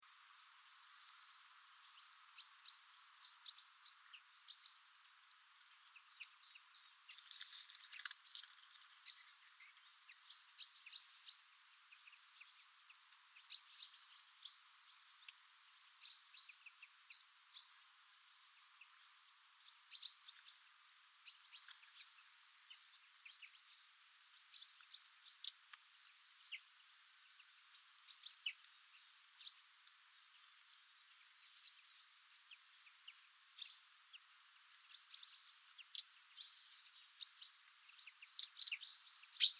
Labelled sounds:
Eurasian Treecreeper (Certhia familiaris)
- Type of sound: call
- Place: Lümanda vald, Saaremaa, Estonia
- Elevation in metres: 0
- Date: 2017-09-25 08:08